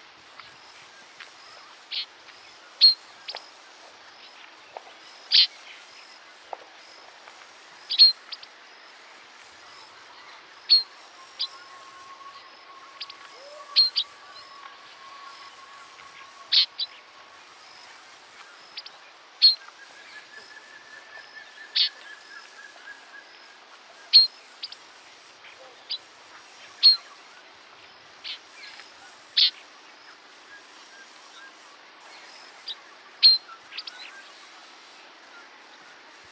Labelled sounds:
Red-breasted Blackbird (Leistes militaris)